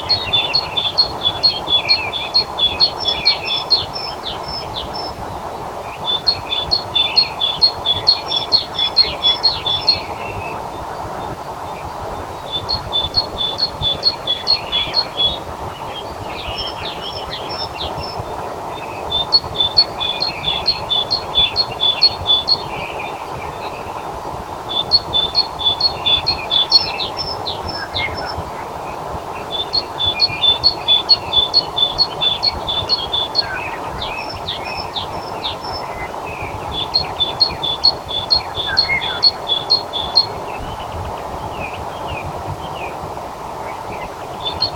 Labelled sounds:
Great Tit (Parus major)
- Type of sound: song